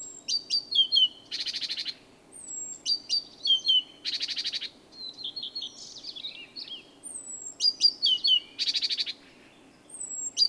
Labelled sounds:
Blyth's Reed Warbler (Acrocephalus dumetorum)